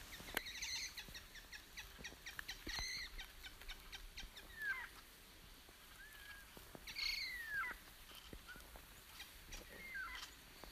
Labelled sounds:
Mountain Quail (Oreortyx pictus)
- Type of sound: alarm call
- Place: Humboldt County, California, United States
- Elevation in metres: 1500
- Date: 2016-07-07 10:50
- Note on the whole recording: This was a female trying to lure us away from a young brood